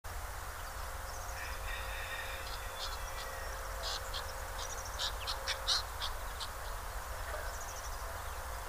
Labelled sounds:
Western Cattle Egret (Bubulcus ibis)
- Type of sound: call
- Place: espartinas, sevilla, andalucía, Spain
- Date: 2017-01-13
- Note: Grabado en una finca de olivar avandonada cerca de otra que sí está en explotación